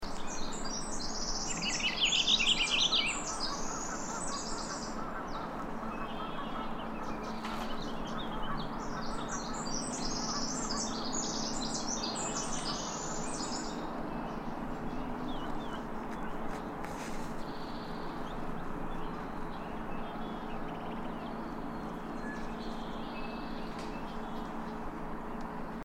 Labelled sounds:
Purple Finch (Haemorhous purpureus)